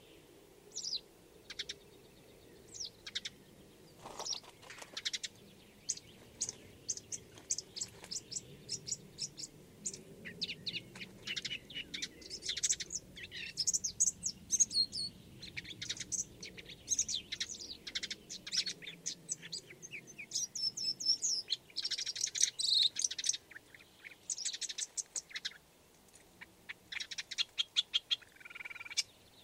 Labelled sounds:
Red-backed Shrike (Lanius collurio)